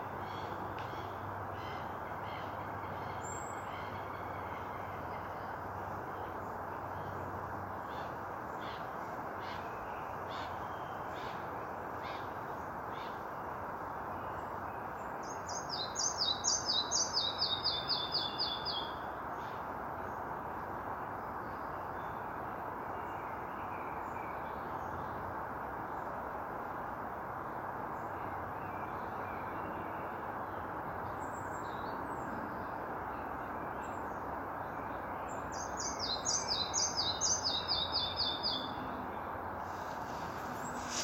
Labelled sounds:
Red-breasted Flycatcher (Ficedula parva)
- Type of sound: song